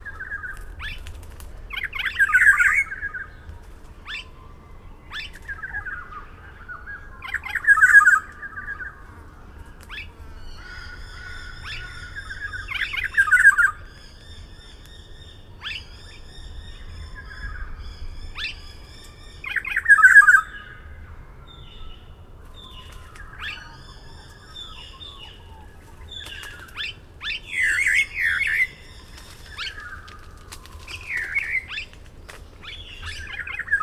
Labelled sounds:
Olive-backed Oriole (Oriolus sagittatus)
- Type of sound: song
- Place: Banks Street Reserve (near Alderley), Brisbane City, Queensland, Australia
- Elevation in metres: 20
- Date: 2023-09-02 08:30
- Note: Group of 3